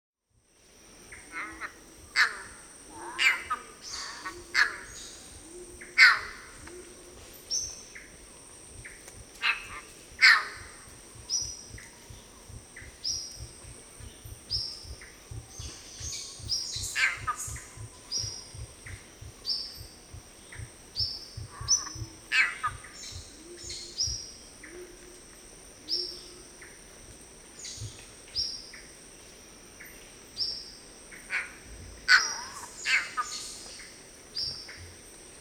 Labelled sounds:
Yellow-faced Myna (Mino dumontii)
- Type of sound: song
- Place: near Malagufuk, Klasow Valley, Sorong, Papua Barat, Indonesia
- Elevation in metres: 100
- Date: 2019-08-17 08:30